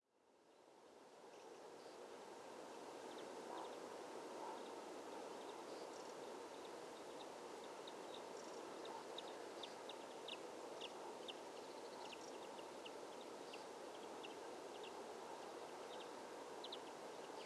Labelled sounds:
Red Crossbill (Loxia curvirostra)
- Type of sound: call, flight call
- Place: Landsort, Nynäshamn Municipality, Stockholms län, Sweden
- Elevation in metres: 10
- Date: 2023-11-09 08:30
- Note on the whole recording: Calls from migrating birds